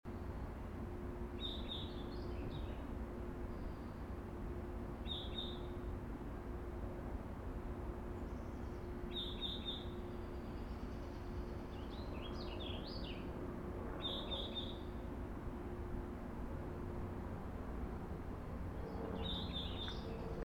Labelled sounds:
Spotted Towhee (Pipilo maculatus)
- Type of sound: song
- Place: Eastbound Dollarton Hwy @ 2600 Block (near North Vancouver), Greater Vancouver, British Columbia, Canada
- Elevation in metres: 0
- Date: 2020-06-18 16:00
- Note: Spotted Towhee